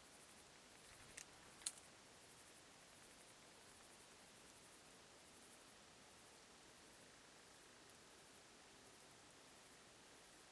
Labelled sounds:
European Nightjar (Caprimulgus europaeus)